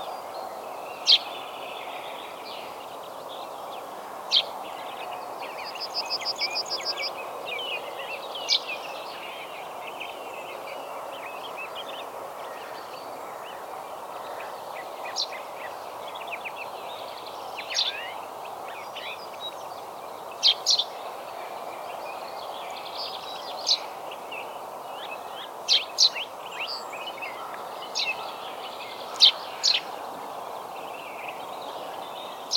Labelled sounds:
Eurasian Tree Sparrow (Passer montanus)
- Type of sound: song